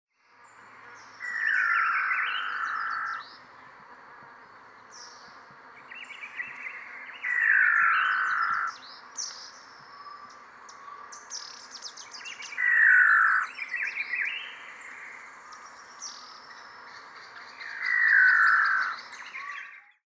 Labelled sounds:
Giant Antshrike (Batara cinerea)
- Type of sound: call
- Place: Calilegua NP, Jujuy, Argentina
- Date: 2013-10-20 08:00